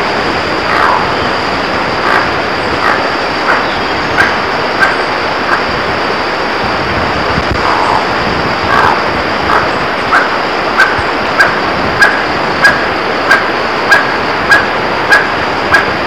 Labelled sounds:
Black-throated Toucanet (Aulacorhynchus atrogularis)
- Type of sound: song